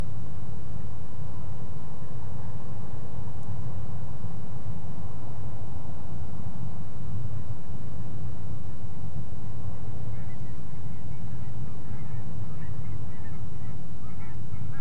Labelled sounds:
Barnacle Goose (Branta leucopsis)
- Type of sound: nocturnal flight call
- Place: Tory Island, County Donegal, County Donegal, Ireland
- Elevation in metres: 10
- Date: 2021-10-15 03:00